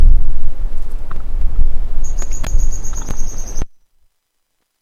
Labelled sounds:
White-bellied Piculet (Picumnus spilogaster)
- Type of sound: song
- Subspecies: spilogaster
- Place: Abary Creek, 65km SE Georgetown, Guyana
- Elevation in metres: 0
- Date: 2010-03-22 08:12